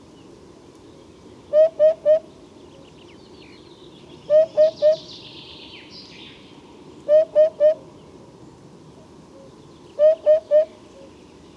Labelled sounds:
Eurasian Hoopoe (Upupa epops)
- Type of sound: song
- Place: Kadaga, Ādažu pagasts, Latvia
- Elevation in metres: 10
- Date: 2008-05-17 09:01